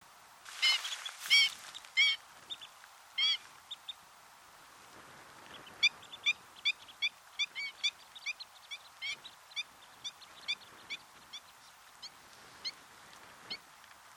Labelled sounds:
Black-winged Stilt (Himantopus himantopus)
- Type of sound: call
- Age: juvenile
- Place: Sal, Cape Verde
- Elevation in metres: 0
- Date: 2019-01-25 14:00
- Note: in background "Wood Sandpiper" like call it's juvenile BW Stilts